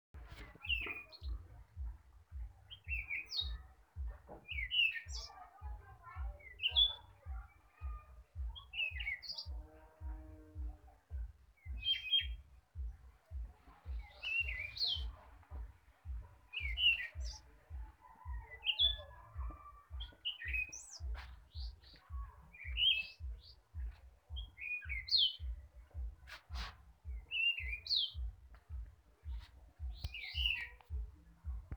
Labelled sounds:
Cape Robin-Chat (Cossypha caffra)
- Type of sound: call, song
- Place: sanawari, arusha, Tanzania
- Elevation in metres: 1500
- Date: 2017-07-17 17:56
- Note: response to play back